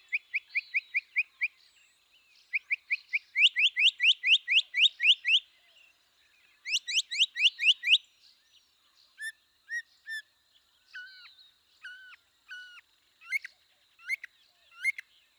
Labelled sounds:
Northern Mockingbird (Mimus polyglottos)